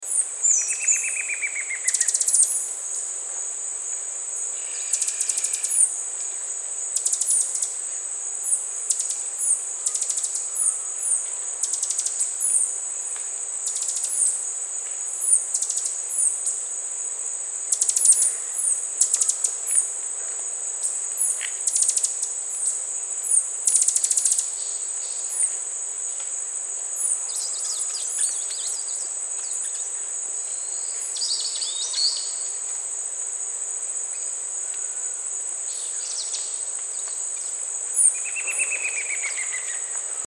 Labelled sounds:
Blue Dacnis (Dacnis cayana)
- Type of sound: song
- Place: Capuchinbird Road, Bolivar, Venezuela
- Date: 2007-01-01 16:00